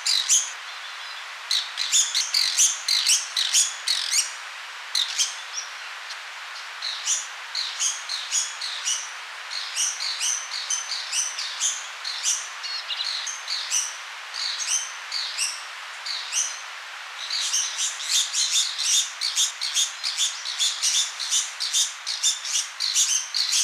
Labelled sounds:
Crested Ant Tanager (Habia cristata)
- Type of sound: song